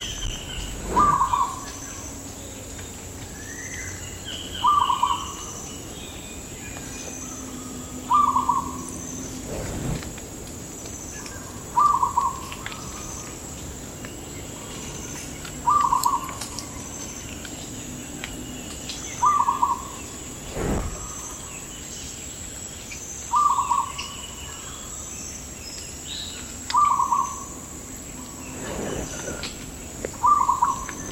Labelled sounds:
Zebra Dove (Geopelia striata)
- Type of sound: call
- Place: Kuala Selangor, Selangor, Malaysia
- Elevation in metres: 20
- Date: 2014-07-24 10:00